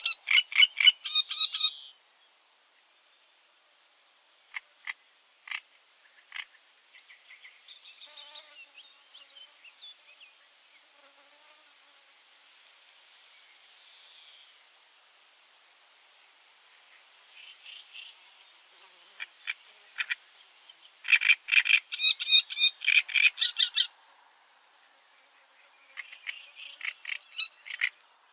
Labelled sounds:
Great Reed Warbler (Acrocephalus arundinaceus)
- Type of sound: song